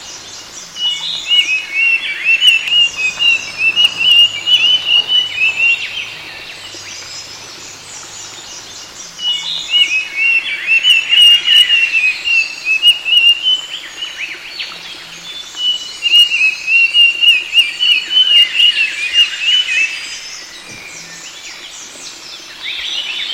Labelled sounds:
Blue-fronted Blue Flycatcher (Cyornis hoevelli)
- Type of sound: song
- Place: Lore Lindu National Park, Sulawesi, Indonesia
- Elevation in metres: 1900
- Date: 2014-09-08 08:30